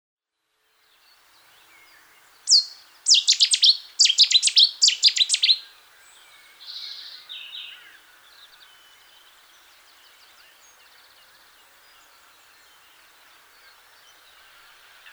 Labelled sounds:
Cetti's Warbler (Cettia cetti)
- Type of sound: song
- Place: Fishers Green, Lea Valley Park, United Kingdom
- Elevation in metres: 20
- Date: 2016-05-08 08:00